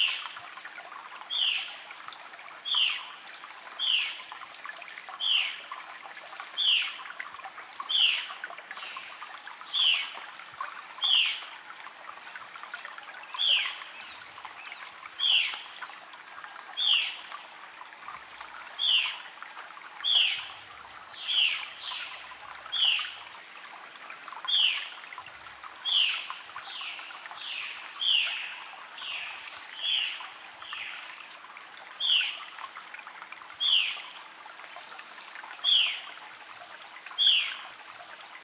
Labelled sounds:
Violaceous Jay (Cyanocorax violaceus)
- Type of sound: call